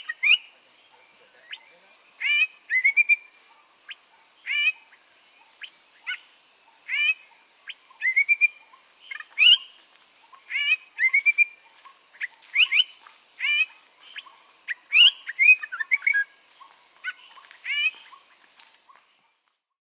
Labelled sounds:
Yellow-browed Bulbul (Acritillas indica)
- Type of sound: song